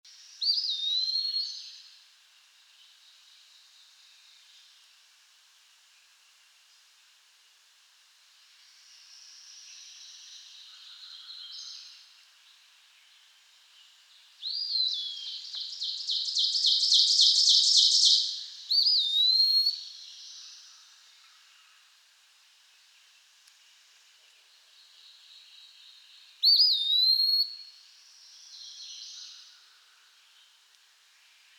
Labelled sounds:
Eastern Wood Pewee (Contopus virens)
- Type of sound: song
- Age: adult
- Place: Rock Bridge Trail, Daniel Boone N.F., Kentucky, United States
- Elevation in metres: 320
- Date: 2023-05-13 09:09
- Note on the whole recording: moving through, about 10 m up in broadleaf forest